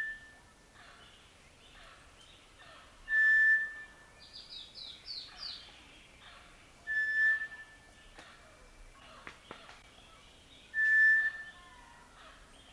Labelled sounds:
Cinereous Tinamou (Crypturellus cinereus)
- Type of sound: song